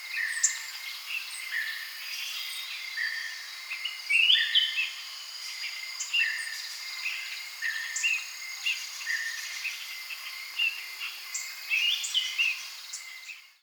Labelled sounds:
Black-crested Bulbul (Rubigula flaviventris)
- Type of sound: song